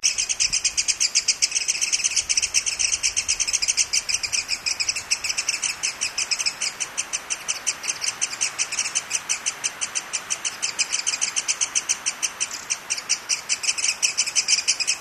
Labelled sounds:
Black-headed Sibia (Heterophasia desgodinsi)
- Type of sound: call
- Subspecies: desgodinsi
- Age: adult
- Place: 紫溪山风景区(Zihi mountain scenic area), Chuxiong Yi Autonomous Prefecture, Yunnan, China
- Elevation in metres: 2500
- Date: 2024-02-02 11:11
- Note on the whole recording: small flock of birds calling in shrubbs at nightfall this recording is mistakenly taken at the lowest quality of intake of my recorder, and so are most of my Yunnan recordings during the trip